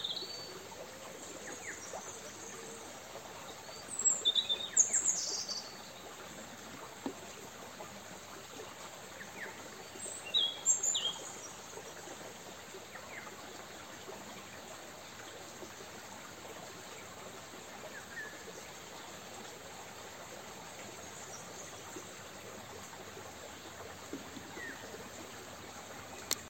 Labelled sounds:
European Robin (Erithacus rubecula)
- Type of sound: song